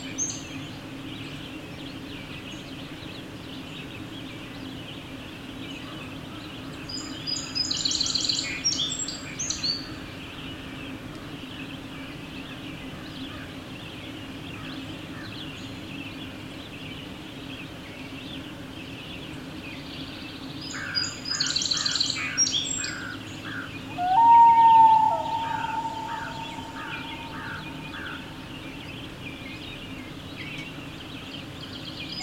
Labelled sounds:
Common Loon (Gavia immer)
- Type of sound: song